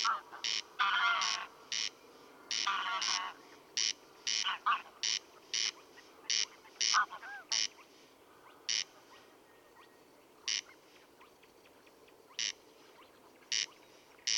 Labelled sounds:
Corn Crake (Crex crex)
- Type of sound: song